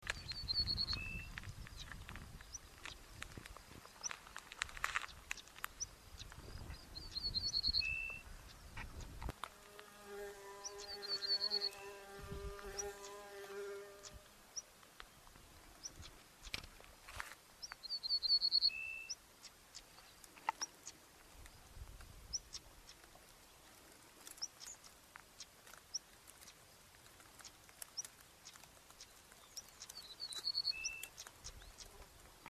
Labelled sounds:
Ortolan Bunting (Emberiza hortulana)
- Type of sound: song
- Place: Pitões das Junias, Montalegre, Vila Real, Portugal
- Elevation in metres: 1100
- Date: 2018-07-08 16:26